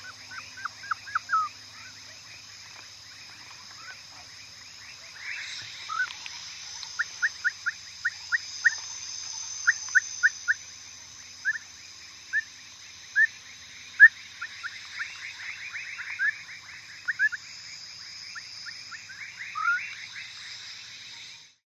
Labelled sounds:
Least Nighthawk (Chordeiles pusillus)